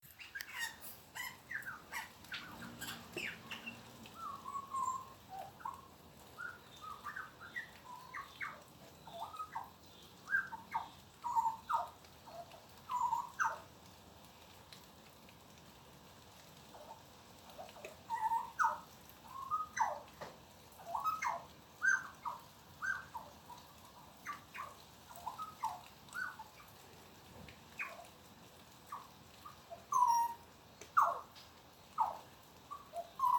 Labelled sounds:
Grey Butcherbird (Cracticus torquatus)
- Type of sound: song, subsong
- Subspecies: leucopterus
- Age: adult
- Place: Aspley, Brisbane City, Queensland, Australia
- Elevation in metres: 30
- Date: 2021-04-05 11:25
- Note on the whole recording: subsong, then loud territorial song